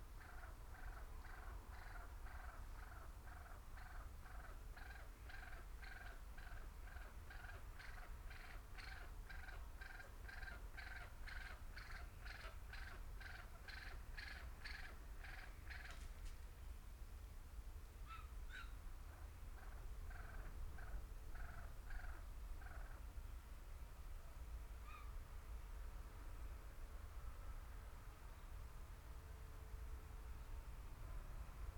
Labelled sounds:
Common Pheasant (Phasianus colchicus)
- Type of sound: call, flight call, wing beats
- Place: Ryedale District (near West Lutton), North Yorkshire, England, United Kingdom
- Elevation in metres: 100
- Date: 2009-12-05